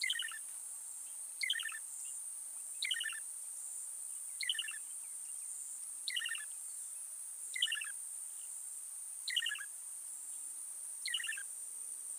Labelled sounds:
Loggerhead Shrike (Lanius ludovicianus)